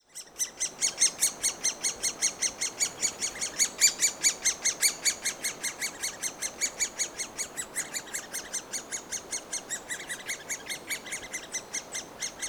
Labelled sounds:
Great Spotted Woodpecker (Dendrocopos major)
- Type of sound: begging call
- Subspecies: pinetorum
- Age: juvenile
- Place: Saint-Agnan-en-Vercors, Drôme, Rhône-Alpes, France
- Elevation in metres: 1400
- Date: 2015-06-19 20:00
- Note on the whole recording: Calls of fledglings inside their nest right after the departure of an adult